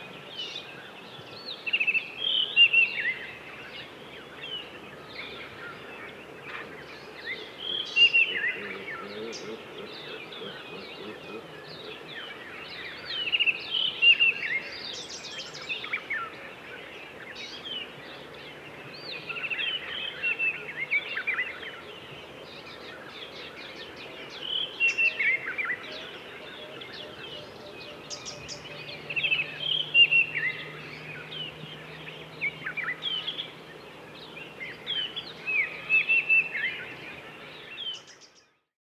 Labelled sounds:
White-throated Robin-Chat (Cossypha humeralis)
- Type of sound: song